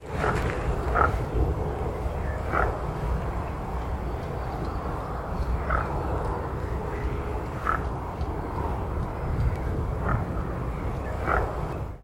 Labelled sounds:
Common Merganser (Mergus merganser)
- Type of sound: call
- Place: Berlin, Berlin, Germany
- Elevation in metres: 70
- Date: 2008-04-30 00:00
- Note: Female call